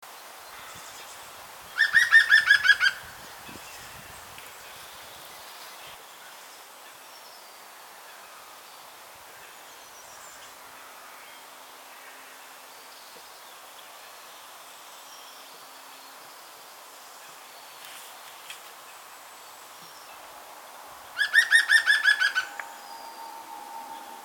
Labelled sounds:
European Green Woodpecker (Picus viridis)
- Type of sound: song
- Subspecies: viridis
- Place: Wanstead Park, Greater London, United Kingdom
- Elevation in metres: 10
- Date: 2010-02-01 09:30